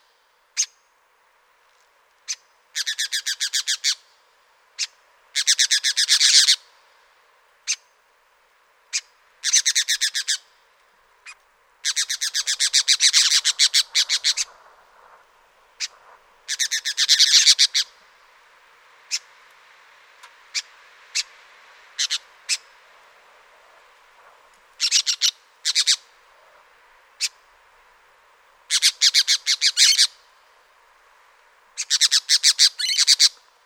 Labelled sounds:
Orange-chinned Parakeet (Brotogeris jugularis)
- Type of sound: call